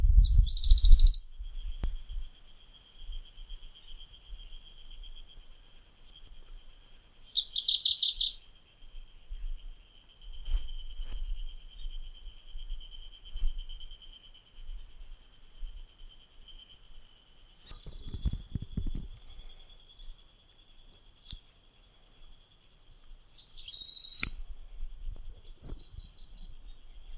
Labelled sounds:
Grey-crowned Warbler (Phylloscopus tephrocephalus)
- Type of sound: song
- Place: Hawai area, Arunachal Pradesh, India
- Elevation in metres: 1400
- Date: 2015-04-29 10:30